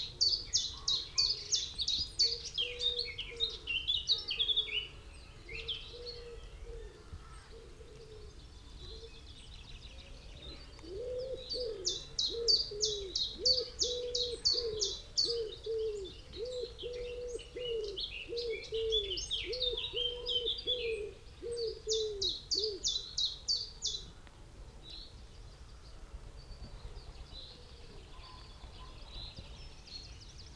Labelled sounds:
Common Chiffchaff (Phylloscopus collybita)
- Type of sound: song